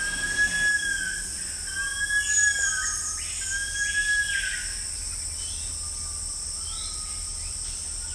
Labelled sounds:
Long-billed Woodcreeper (Nasica longirostris)
- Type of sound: song
- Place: Centro de Investigación y Conservación de Río Los Amigos (CICRA), Peru
- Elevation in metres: 260
- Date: 2018-05-17 07:00